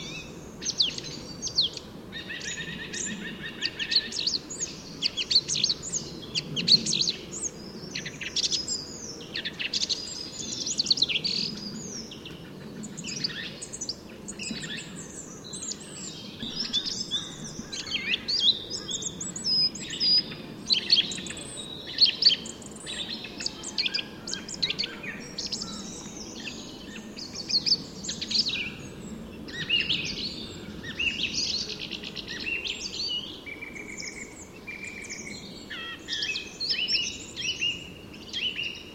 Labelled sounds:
Song Thrush (Turdus philomelos)
- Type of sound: song